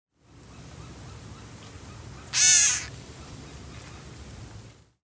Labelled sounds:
Black-capped Gnatcatcher (Polioptila nigriceps)
- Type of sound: call
- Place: Patagonia Lake SP, Santa Cruz County, Arizona, United States
- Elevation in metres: 1200
- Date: 2016-12-27 12:27